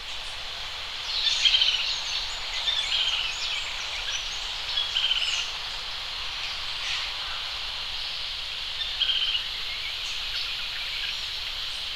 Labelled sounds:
Dark-breasted Spinetail (Synallaxis albigularis)
- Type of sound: song
- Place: Archidona area, Napo, Ecuador
- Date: 2006-02-19 14:00
- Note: ID certainty 100%. (Archiv. tape 193 side B track 10 seq. A)